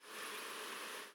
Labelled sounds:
Willow Warbler (Phylloscopus trochilus)
- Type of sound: nocturnal flight call
- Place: Bardanac (near Pessac), Gironde, Nouvelle-Aquitaine, France
- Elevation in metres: 30
- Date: 2021-08-22 23:19